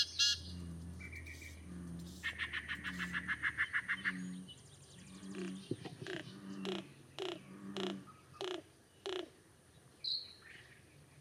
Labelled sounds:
Yellow-breasted Chat (Icteria virens)
- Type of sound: song